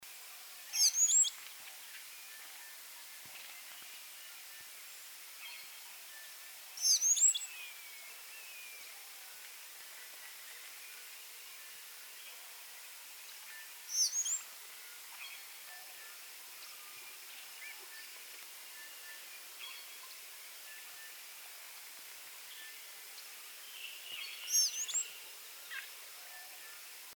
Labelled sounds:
Northern Black Flycatcher (Melaenornis edolioides)
- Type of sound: song
- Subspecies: lugubris
- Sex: male
- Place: Narok County, Kenya
- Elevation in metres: 1900
- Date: 2018-11-26 07:08
- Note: On a wire